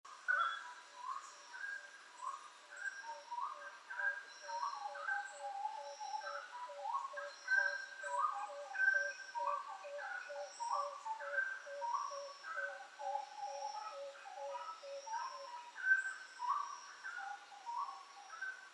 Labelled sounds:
Tawny-bellied Screech Owl (Megascops watsonii)
- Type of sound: song
- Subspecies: usta
- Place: Chalalán Lodge, Parque Nacional Madidi, La Paz, Bolivia
- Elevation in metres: 360
- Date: 2023-11-01 04:12